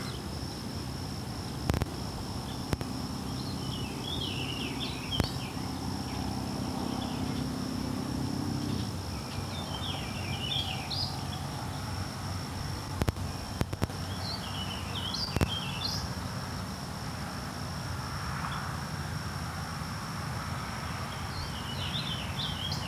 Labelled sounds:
Warbling Vireo (Vireo gilvus)
- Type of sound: song
- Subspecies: gilvus
- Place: 10 (near Bossier City), Bossier Parish, Louisiana, United States
- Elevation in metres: 50
- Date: 2015-05-25 06:13
- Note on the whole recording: Poor/heavy traffic noise. Breeding. Second of 12 males found this day (16 birds total), all recorded between marker and ~.8 miles to the south. This bird slightly south of marker. Warbling Vireo is a fairly rare breeder in nw La, although territories can be packed quite tightly in preferred habitat. Here, it's a park/running trail (Arthur Ray Teague boat launch) with fairly short, frequently mown grass, then a line of tall mostly e cottonwood, sycamore, other trees lining the slope immediately adjacent Red River, then clumped elsewhere between the parkway and river from north to south. Weeds, slightly taller grass and small trees often edge river under the line of trees. The remainder is frequently mowed. Only nests I've found thus far over the years have been high in large e cottonwood, within 100 yards of Red River. The species is very habitat specific, with notably sandwiched territories here. Often 2-3, then sometimes 4 or 5 males can be heard standing in one spot